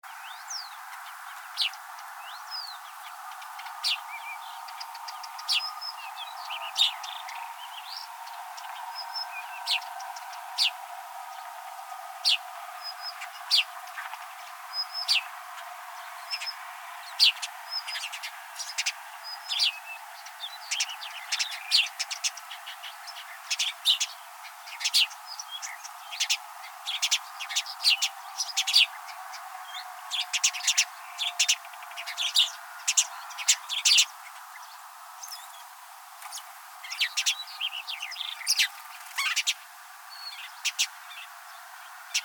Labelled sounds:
Eurasian Tree Sparrow (Passer montanus)
- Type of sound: call
- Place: Yrgyz District, Aktobe, Kazakhstan
- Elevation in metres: 120
- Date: 2014-05-16 18:00